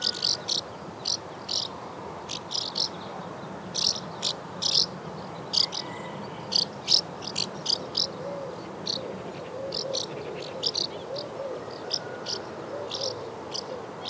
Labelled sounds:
Common House Martin (Delichon urbicum)
- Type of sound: flight call